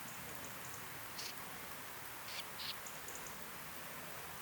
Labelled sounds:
Common Snipe (Gallinago gallinago)
- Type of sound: flight call, nocturnal flight call
- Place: Gif-sur-Yvette, Essonne, Île-de-France, France
- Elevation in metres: 60
- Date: 2020-12-08 17:30